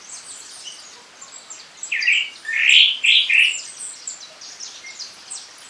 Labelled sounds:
Grey-breasted Martin (Progne chalybea)
- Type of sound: song
- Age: adult
- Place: Reserva do Setor Sítio de Recreio Caraíbas-Goiânia, Goiás, Brazil
- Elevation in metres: 750
- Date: 2020-10-14 11:48
- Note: Procurava um local para ninho entre as telhas da área